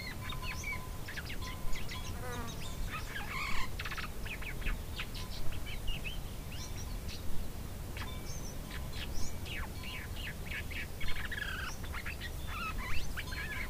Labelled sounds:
White-banded Mockingbird (Mimus triurus)
- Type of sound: song